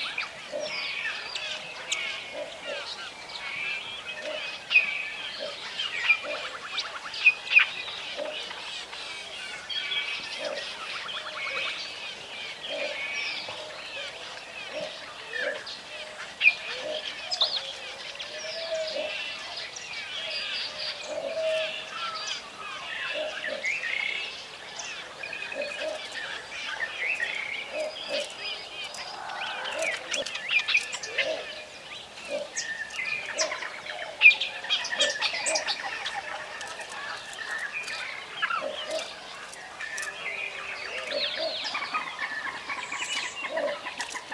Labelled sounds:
Namaqua Dove (Oena capensis)
- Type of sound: call
- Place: Emthanjeni Local Municipality, Bo-Karoo, Northern Cape, South Africa
- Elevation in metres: 1300
- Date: 2020-10-19 06:00